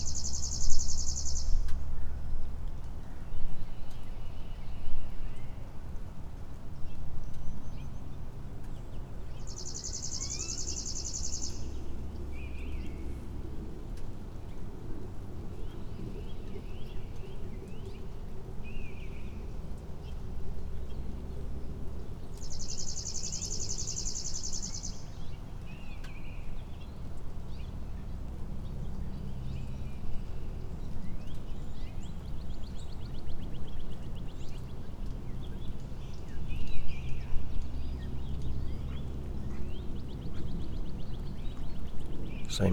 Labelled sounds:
Chipping Sparrow (Spizella passerina)
- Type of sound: song